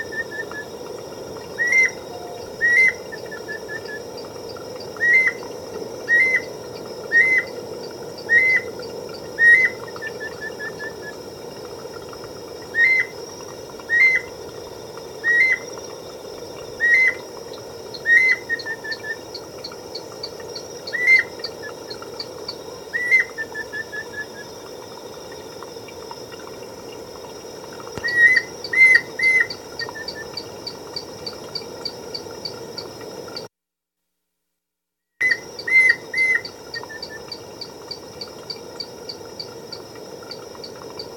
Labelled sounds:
White-bellied Antpitta (Grallaria hypoleuca)